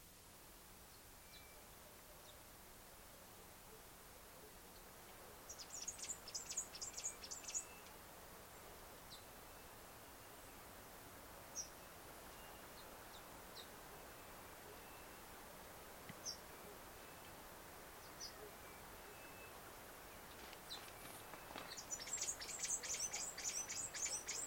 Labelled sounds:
Blue-capped Tanager (Sporathraupis cyanocephala)
- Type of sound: flight call, song
- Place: Sonsón, Antioquia, Vereda San Francisco, Cerro de las Palomas, Páramo de Sonsón, Colombia
- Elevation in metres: 3000
- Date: 2010-01-04 17:35
- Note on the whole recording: Ref: Tape OHM065B 1549. Two birds foraging in dense brush. Secondary forest. Natural vocalization. 20 m to mic